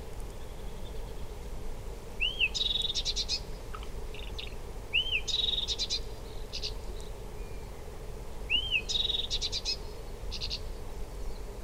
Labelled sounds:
Blyth's Reed Warbler (Acrocephalus dumetorum)